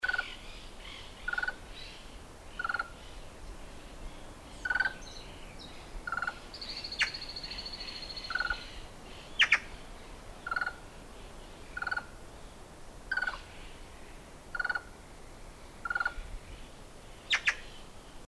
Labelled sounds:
Plush-crested Jay (Cyanocorax chrysops)
- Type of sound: call
- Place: Campo Avalos, Estancia San Pedro-casco, Monte Caseros, Corrientes, Argentina
- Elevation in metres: 80
- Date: 2010-08-18